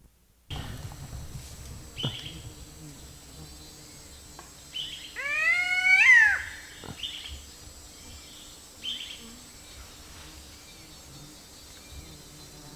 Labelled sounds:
Grey-headed Kite (Leptodon cayanensis)
- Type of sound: song